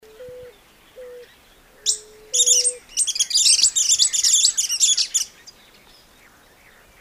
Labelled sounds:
Baird's Flycatcher (Myiodynastes bairdii)
- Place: Lambayeque: El Tocto, Peru
- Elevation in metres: 250
- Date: 2008-09-26 08:30